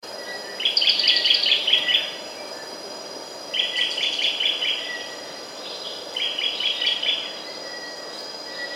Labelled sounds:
Bar-throated Apalis (Apalis thoracica)
- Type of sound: call
- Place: Kurisa Moya, Tzaneen, Limpopo, South Africa
- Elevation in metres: 1500
- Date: 2019-01-14 17:00